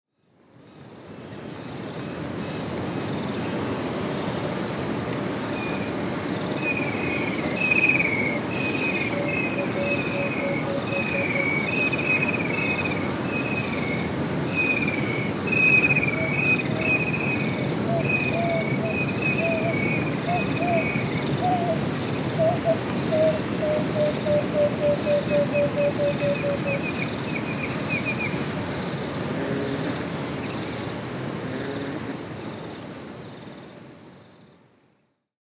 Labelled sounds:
Striped Kingfisher (Halcyon chelicuti)
- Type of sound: song
- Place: Manyeleti Game Reserve, South Africa
- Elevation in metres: 360
- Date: 2023-08-31 17:30